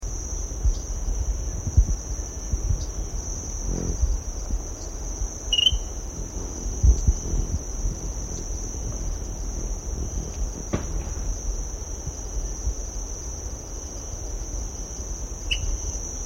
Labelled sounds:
Scale-crested Pygmy Tyrant (Lophotriccus pileatus)
- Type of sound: song
- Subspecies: squamaecrista
- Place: Mindo area, Ecuador
- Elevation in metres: 1800
- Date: 1999-10-05 10:00